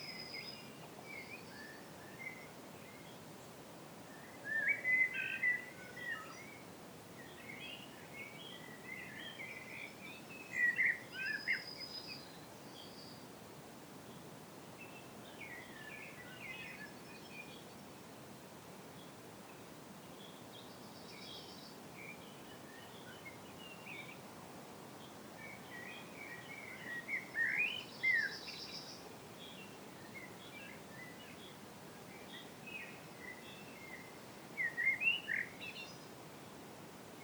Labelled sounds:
Common Blackbird (Turdus merula)
- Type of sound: song